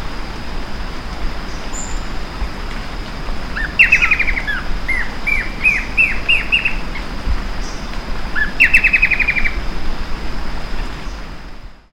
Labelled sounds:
Blackish Antbird (Cercomacra nigrescens)